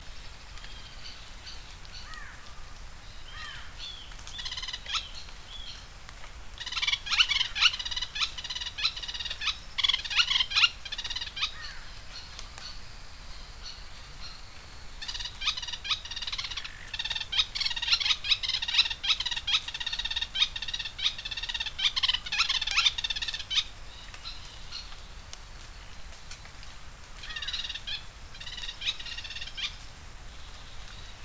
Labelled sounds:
Rufous-capped Spinetail (Synallaxis ruficapilla)
- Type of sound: song
- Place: Serra da Graciosa, Paraná, Brazil
- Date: 2004-08-11 06:30
- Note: ID certainty 100%. (Archiv. tape 335 side A track 2 seq. A)